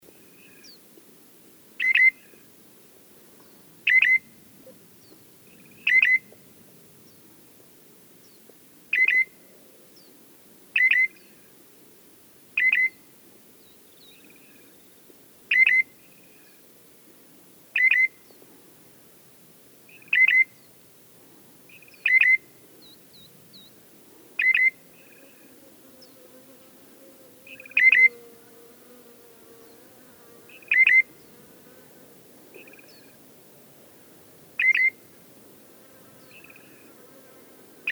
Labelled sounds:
Loggerhead Shrike (Lanius ludovicianus)
- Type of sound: song
- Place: Arrowhead Spring, Mojave National Reserve, United States
- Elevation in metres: 1300
- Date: 2018-03-05 09:22
- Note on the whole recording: Long series of two-note, relatively musical song